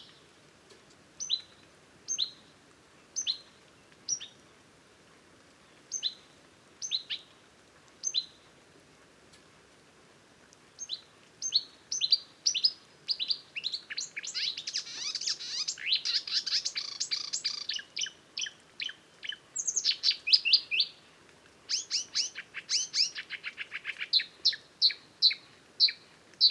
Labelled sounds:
Marsh Warbler (Acrocephalus palustris)
- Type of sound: song